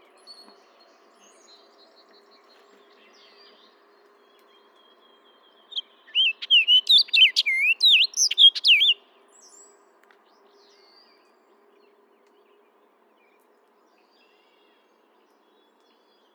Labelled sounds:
Orchard Oriole (Icterus spurius)
- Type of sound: song